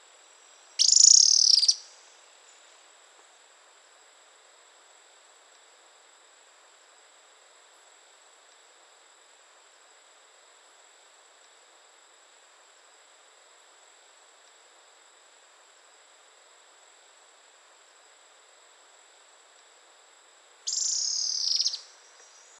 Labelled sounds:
Ecuadorian Tyrannulet (Phylloscartes gualaquizae)
- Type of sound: song